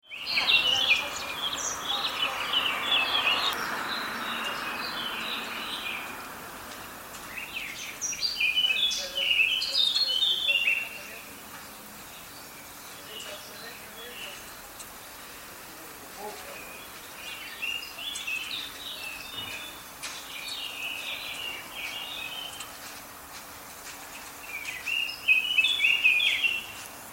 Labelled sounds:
Eurasian Blackcap (Sylvia atricapilla)
- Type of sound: song
- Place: Colina do Sagrado Coração de Jesus, São Vicente (near Braga), Braga, Braga, Portugal
- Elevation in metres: 240
- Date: 0221-07-14 17:36